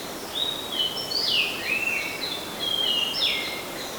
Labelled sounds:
Spot-throat (Modulatrix stictigula)
- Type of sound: song
- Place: Dibililo camp, Mafwemiro forest, Mpwapwa, Dodoma Region, Tanzania
- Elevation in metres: 1972
- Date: 2019-06-08 06:29